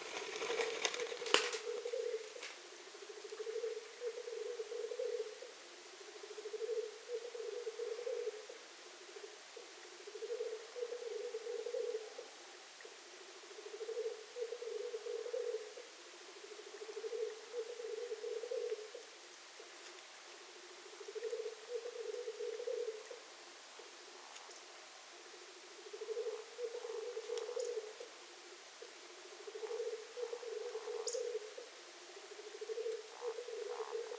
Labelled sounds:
Black Grouse (Lyrurus tetrix)